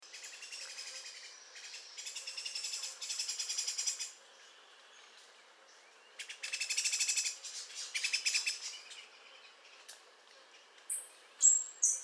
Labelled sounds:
Red-crowned Ant Tanager (Habia rubica)
- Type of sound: call
- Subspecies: rosea
- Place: Tecuitata (pueblo), Nayarit, Mexico
- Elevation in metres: 500
- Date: 2019-04-27 09:42
- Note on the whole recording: multiple birds 1-4 m up in viney tangles